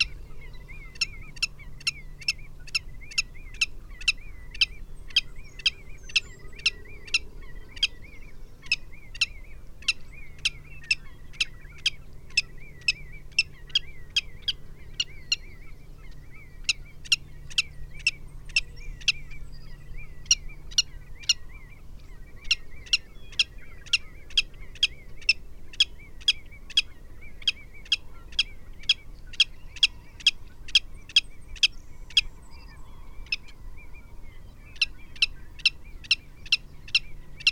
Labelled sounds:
Willet (Tringa semipalmata)